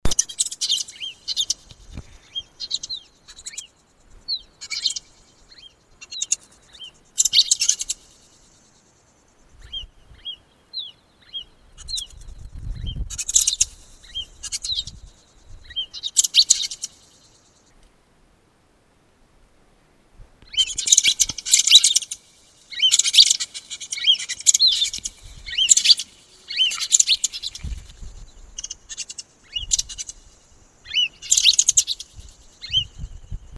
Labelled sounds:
Nightingale Island Finch (Nesospiza questi)
- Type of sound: song
- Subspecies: questi
- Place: Nightingale Island, United Kingdom
- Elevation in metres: 190
- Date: 2016-04-10 10:00